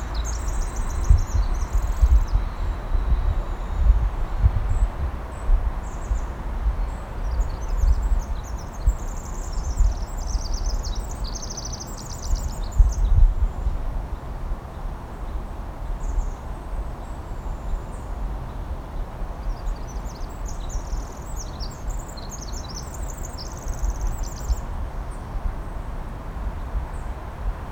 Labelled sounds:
Pacific Wren (Troglodytes pacificus)
- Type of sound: song